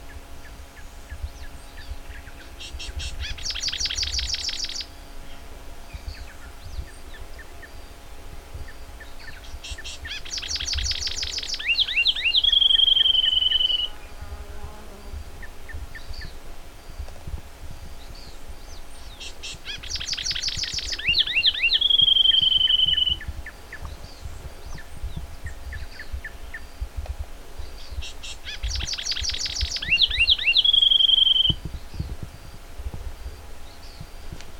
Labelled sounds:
White-naped Seedeater (Sporophila fringilloides)
- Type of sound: song
- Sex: male
- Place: Caracaraí, Roraima, Brazil
- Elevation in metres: 60
- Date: 2018-01-27 06:30